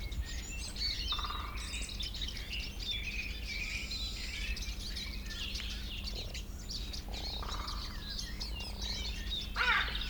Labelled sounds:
Eurasian Siskin (Spinus spinus)